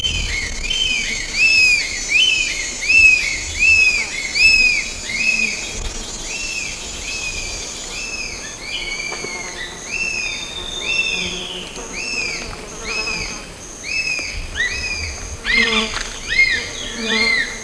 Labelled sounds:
Ornate Hawk-Eagle (Spizaetus ornatus)
- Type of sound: call
- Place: Noel Kempff Mercado National Park, Los Fierros, Bolivia
- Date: 2002-11-04 09:00
- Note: Perch height 30 m. Distance to mike: 25 m. short series of calls given alternately by adult and juvenile; latter more shrill and high-pitched than former; background din provided by bees.. Habitat: Evergreen lowland forest, Terra firme forest. Ref: NKM04B189